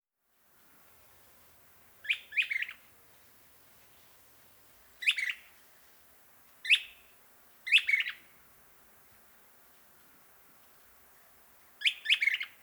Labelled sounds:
Brown-crested Flycatcher (Myiarchus tyrannulus)
- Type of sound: call
- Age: adult
- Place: Madera Canyon area, AZ, United States
- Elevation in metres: 1500
- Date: 2022-05-04 09:44